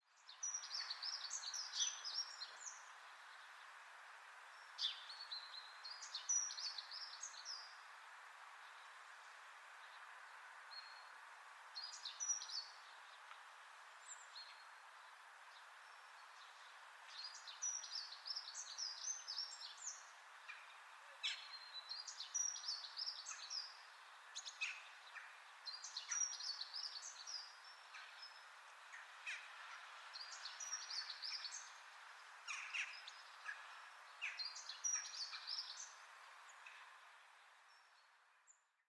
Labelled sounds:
Dunnock (Prunella modularis)
- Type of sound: song
- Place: Brederolaan, Eindhoven, Noord-Brabant, Netherlands
- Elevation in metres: 20
- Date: 2023-01-31 08:08